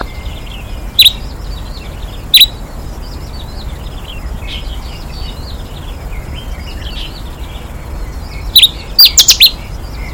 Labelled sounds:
Pale-footed Bush Warbler (Urosphena pallidipes)
- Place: Hong Kong, China
- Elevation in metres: 200
- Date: 2022-02-12 09:00